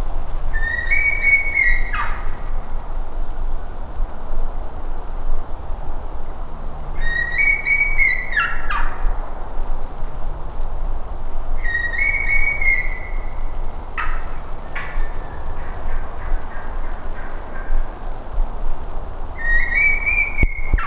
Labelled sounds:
Wild Turkey (Meleagris gallopavo)
- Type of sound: call